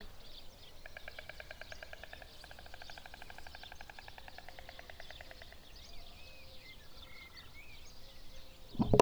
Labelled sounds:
White Stork (Ciconia ciconia)
- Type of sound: call
- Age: adult
- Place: Herdade do Zambujal, Portugal
- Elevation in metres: 10
- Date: 2023-03-19 11:00